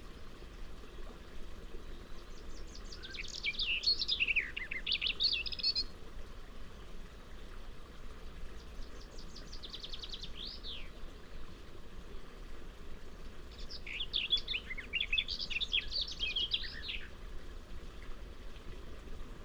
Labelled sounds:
Garden Warbler (Sylvia borin)
- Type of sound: song
- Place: Arrondissement de Verviers (near Theux), Liège, Région Wallonne, Belgium
- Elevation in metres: 220
- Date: 2023-05-15 10:00